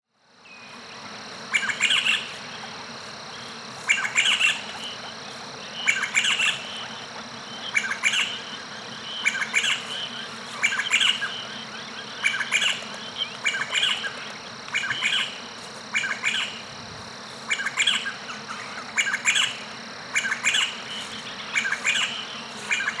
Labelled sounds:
Eastern Rosella (Platycercus eximius)
- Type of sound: call
- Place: Bimbi, New South Wales, Australia
- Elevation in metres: 480
- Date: 2021-10-08 17:00